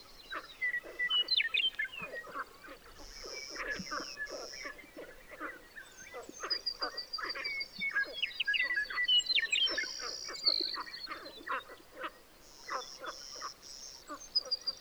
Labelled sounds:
Sharp-tailed Grouse (Tympanuchus phasianellus)
- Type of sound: lek display